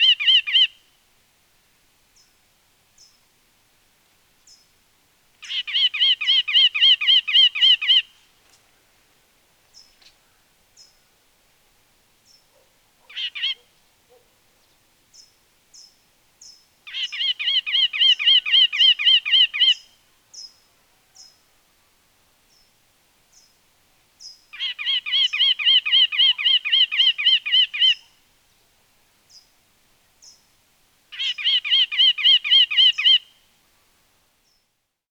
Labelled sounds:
Algerian Nuthatch (Sitta ledanti)
- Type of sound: song